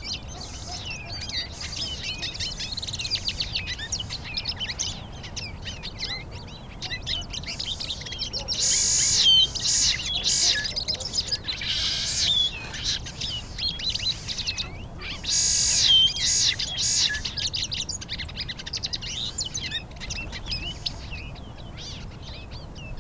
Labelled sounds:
Mourning Sierra Finch (Rhopospina fruticeti)
- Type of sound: song